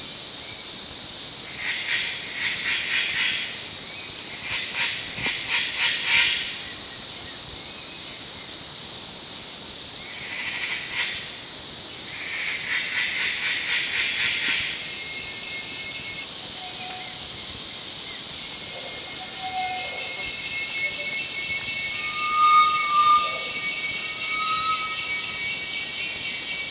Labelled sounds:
Bornean Black Magpie (Platysmurus aterrimus)
- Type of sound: call
- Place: Rainforest Discovery Centre, Sandakan, Sabah, Malaysia
- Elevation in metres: 90
- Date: 1982-12-27 10:45
- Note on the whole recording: Small party in middle storey of primary forest along main trail